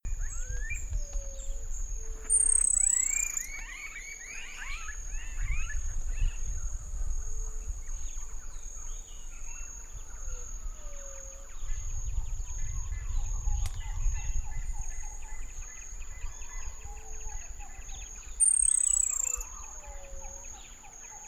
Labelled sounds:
Gilded Sapphire (Hylocharis chrysura)
- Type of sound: song
- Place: Estancia La Asunta, Beni Department, Bolivia
- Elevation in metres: 170
- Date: 2013-05-16 08:00
- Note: Perched and preening, antiphonal response, videotaped event